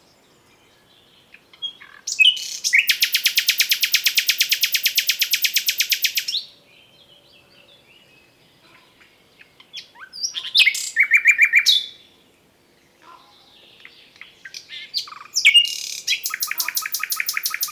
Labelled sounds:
Common Nightingale (Luscinia megarhynchos)
- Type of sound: song